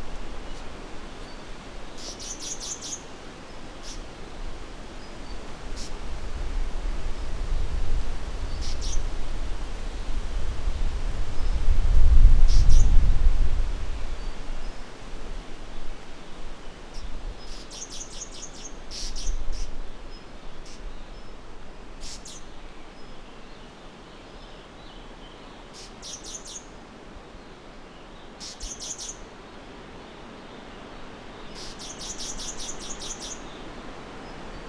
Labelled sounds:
Nelicourvi Weaver (Ploceus nelicourvi)
- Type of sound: call